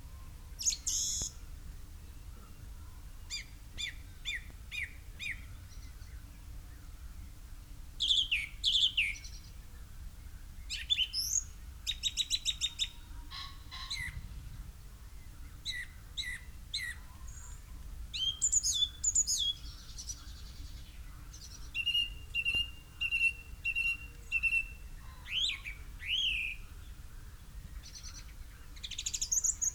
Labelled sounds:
Song Thrush (Turdus philomelos)
- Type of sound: song